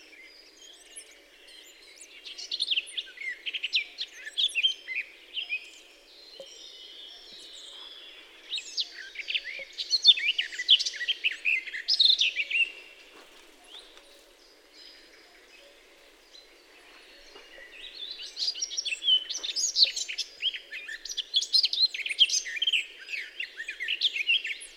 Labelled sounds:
Garden Warbler (Sylvia borin)
- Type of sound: song